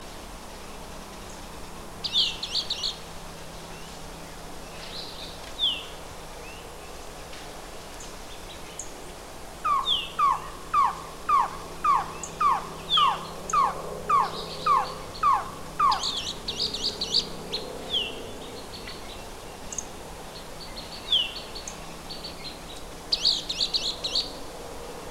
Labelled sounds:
Northern Tufted Flycatcher (Mitrephanes phaeocercus)
- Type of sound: song
- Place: Floripondio road, Volcan de Nieve, Jalisco, Mexico
- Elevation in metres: 2400
- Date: 2002-03-25 09:00
- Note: ID certainty 100%. (Archiv. tape 141 side B track 1 seq. A)